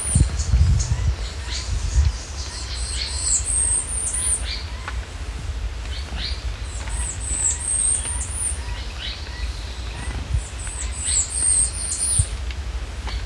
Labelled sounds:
Tanager Finch (Oreothraupis arremonops)
- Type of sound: song